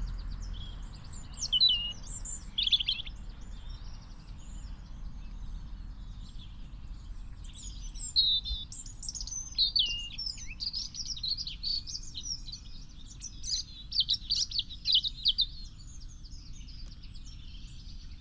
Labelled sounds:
European Robin (Erithacus rubecula)
- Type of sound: song